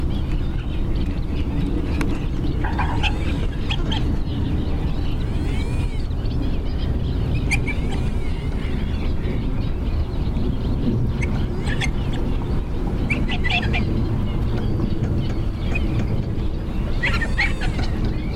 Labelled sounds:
Common Pochard (Aythya ferina)
- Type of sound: song
- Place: Réserve Naturelle Du Haut Geer (near Geer), Liège, Wallonie, Belgium
- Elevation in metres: 130
- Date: 2022-05-23 10:00